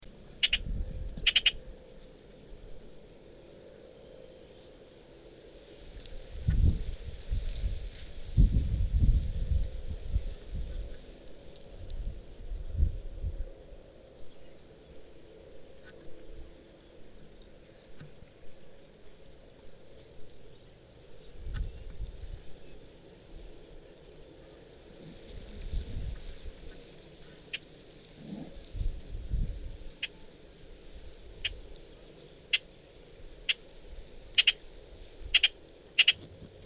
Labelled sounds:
Slaty-breasted Rail (Lewinia striata)
- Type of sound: call
- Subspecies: albiventer
- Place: Bislig Airport, Philippines
- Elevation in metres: 10
- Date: 2001-02-08 17:30
- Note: Recording from a small paddy at edge of airfield, bird seen but not for prolonged periods, and hence ID perhaps at only 90-95%. Characteristics of recorded calls however seem to corroborate the ID. This would be/is the first recording of this species at XC for the Philippines. Ssp totally inferred from location only